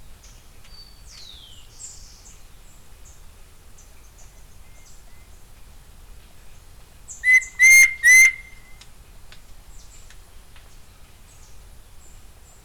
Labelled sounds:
Yellow-breasted Antpitta (Grallaria flavotincta)
- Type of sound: song